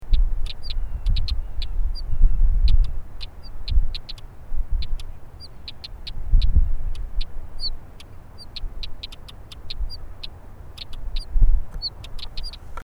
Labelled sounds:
Northern Wheatear (Oenanthe oenanthe)
- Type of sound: alarm call, call
- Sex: female, male
- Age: adult
- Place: Mainland (near Virkie), Shetland Islands, Scotland, United Kingdom
- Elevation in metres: 0
- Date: 2021-06-17 16:00
- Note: Calls from both adults with young nearby